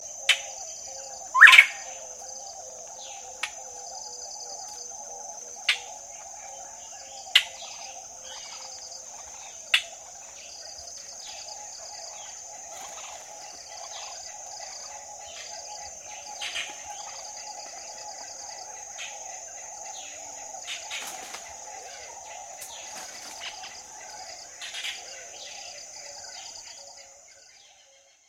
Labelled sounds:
Yellow-crowned Gonolek (Laniarius barbarus)
- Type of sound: song
- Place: Foret classée des Deux Balé, Burkina Faso
- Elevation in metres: 260
- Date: 2017-10-20 08:00
- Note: On 0:21, the wing noise is made by a White-backed Night-heron suddenly landing in the bush where the Gonoleks are. The ruuur sound just after may be uttered by the Night-heron, but no certainty about it